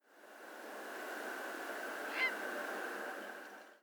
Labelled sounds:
Grey Heron (Ardea cinerea)
- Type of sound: flight call, nocturnal flight call
- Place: Tychy Hetmańska (near Tychy), Tychy, śląskie, Poland
- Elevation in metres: 260
- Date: 2020-05-01 22:31